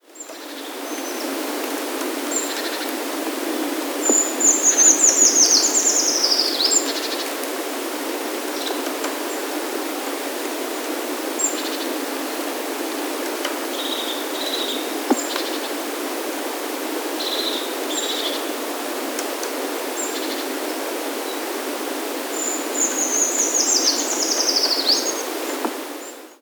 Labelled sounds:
Eurasian Treecreeper (Certhia familiaris)
- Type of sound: song
- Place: Gmina Kobiór, pszczyński, śląskie, Poland
- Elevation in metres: 260
- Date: 2019-02-17 11:30
- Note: Mixed forest. High pass filter 250 Hz. ZOOM H1